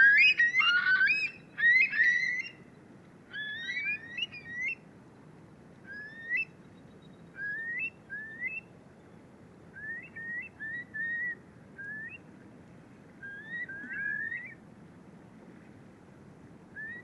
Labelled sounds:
Eurasian Curlew (Numenius arquata)
- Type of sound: nocturnal flight call